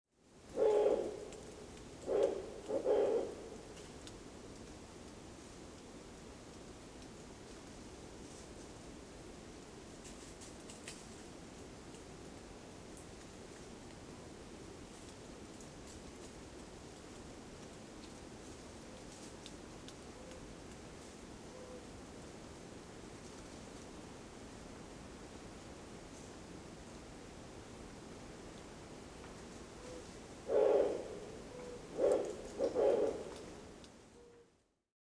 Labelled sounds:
Ural Owl (Strix uralensis)
- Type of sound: song
- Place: Il'nytsya, Irshavs'kyi district, Zakarpattia Oblast, Ukraine
- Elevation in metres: 600
- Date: 2023-05-05 22:50